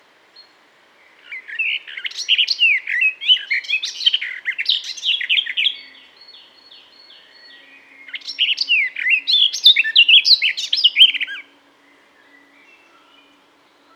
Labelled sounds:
Garden Warbler (Sylvia borin)
- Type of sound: song
- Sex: male
- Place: Les Bréviaires, Yvelines, Île-de-France, France
- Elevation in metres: 170
- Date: 2018-04-28 07:00